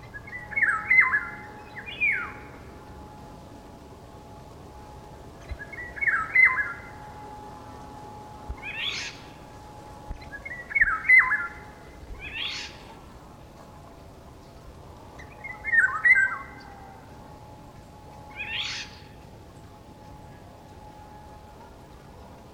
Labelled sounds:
Eurasian Golden Oriole (Oriolus oriolus)